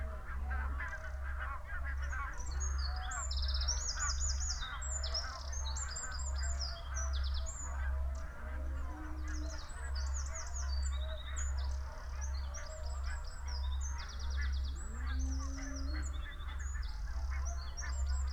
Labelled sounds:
Barnacle Goose (Branta leucopsis)